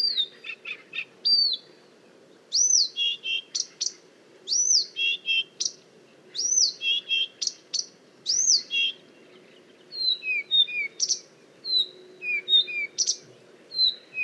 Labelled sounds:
Blyth's Reed Warbler (Acrocephalus dumetorum)
- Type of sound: song